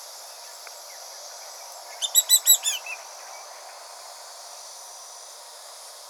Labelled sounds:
Rufous Crab Hawk (Buteogallus aequinoctialis)
- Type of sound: call
- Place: Marina de Degrad de Cannes, Remire-Montjoly, Cayenne, French Guiana
- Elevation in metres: 4
- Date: 2013-01-03 06:43
- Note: Distance to mic. 15m. Single natural call phrase perched on top of lamppost 8m above ground. Filtered for port and insect noises. Open area of riverbank at edge of mangrove forest